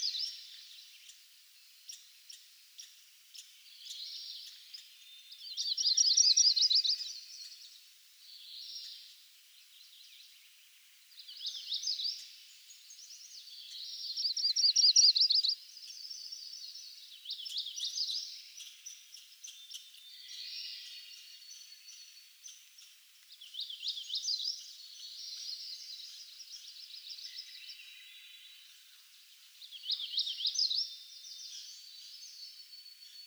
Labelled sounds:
Magnolia Warbler (Setophaga magnolia)
- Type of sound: song